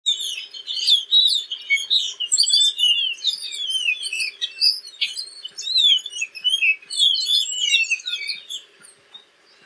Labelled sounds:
Greyish Baywing (Agelaioides badius)
- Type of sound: song
- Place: Pousada Piuval, Transpantaneira km 12, Poconé, MT, Brazil
- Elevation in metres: 120
- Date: 2017-10-15 11:00